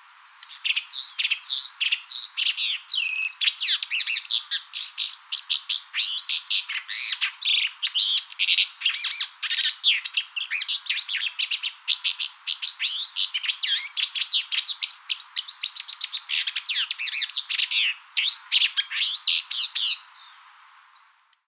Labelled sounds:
White-banded Mockingbird (Mimus triurus)
- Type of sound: song